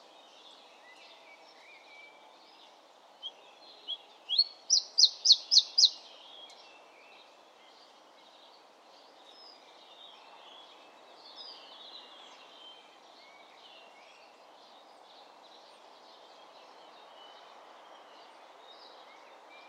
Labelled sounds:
Iberian Chiffchaff (Phylloscopus ibericus)
- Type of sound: subsong